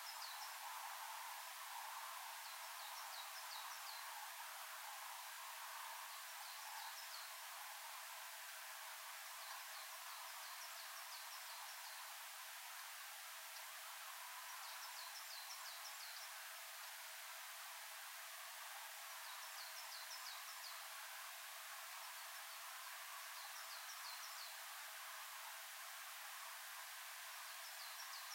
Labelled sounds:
Coal Tit (Periparus ater)
- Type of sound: call